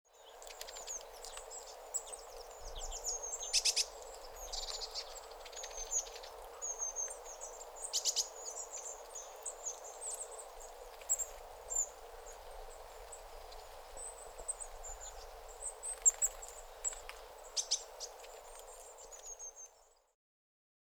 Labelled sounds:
Eurasian Blue Tit (Cyanistes caeruleus)
- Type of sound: call
- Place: Gmina Lipowiec Kościelny (near Mława), mławski, mazowieckie, Poland
- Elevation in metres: 170
- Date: 2017-01-31 12:00